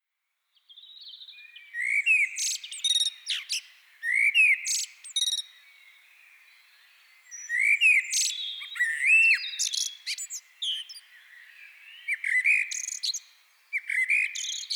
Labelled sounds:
Common Blackbird (Turdus merula)
- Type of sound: dawn song
- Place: Essen-Werden, Ruhrgebiet, Nordrhein-Westfalen, Germany
- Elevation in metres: 90
- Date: 2018-04-06 06:16